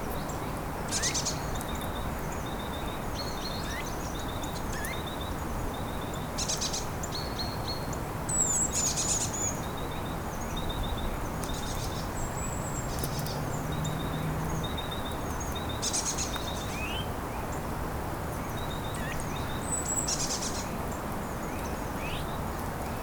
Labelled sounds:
Eurasian Blue Tit (Cyanistes caeruleus)
- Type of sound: call